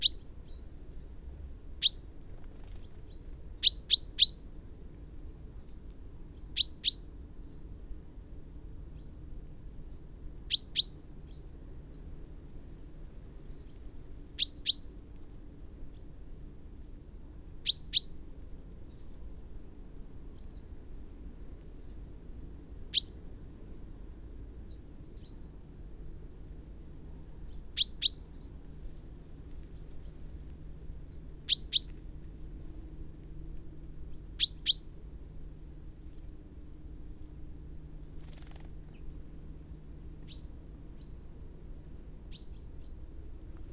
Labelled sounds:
Common Chaffinch (Fringilla coelebs)
- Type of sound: call
- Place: Ryedale District (near West Heslerton), North Yorkshire, England, United Kingdom
- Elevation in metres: 160
- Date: 2017-10-25 09:05